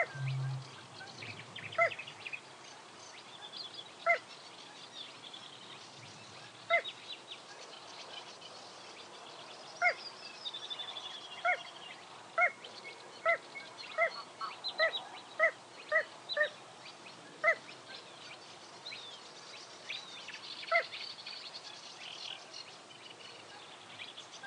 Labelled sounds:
Little Crake (Zapornia parva)
- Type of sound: song